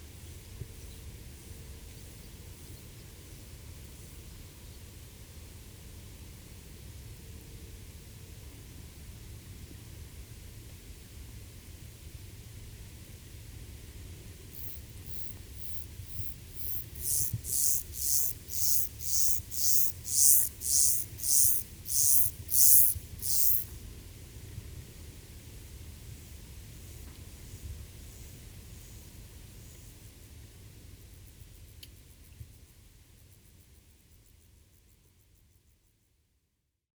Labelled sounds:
Mottled Grasshopper (Myrmeleotettix maculatus)
- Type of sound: calling song